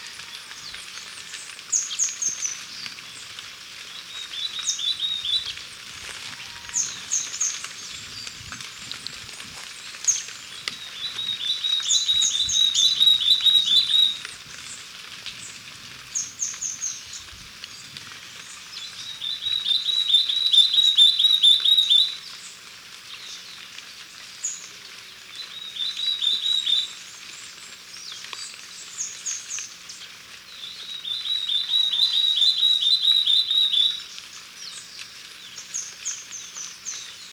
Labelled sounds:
Olivaceous Greenlet (Hylophilus olivaceus)
- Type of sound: song